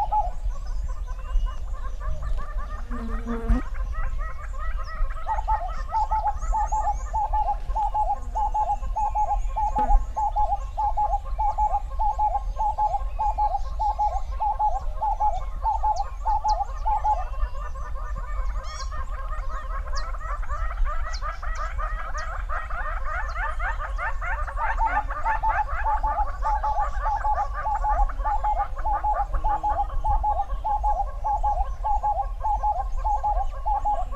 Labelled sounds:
Northern Red-billed Hornbill (Tockus erythrorhynchus)
- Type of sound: call